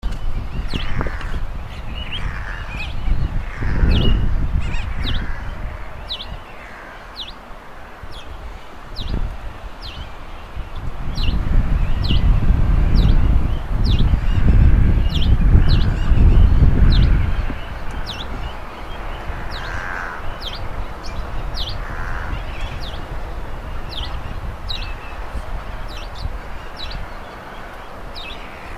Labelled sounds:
Nihoa Finch (Telespiza ultima)
- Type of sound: begging call
- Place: Nihoa Island, Hawaii, United States
- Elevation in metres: 90
- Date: 2011-09-14 07:30
- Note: juvenile begging from an adult male, both birds perched on ground. Recording not modified in any way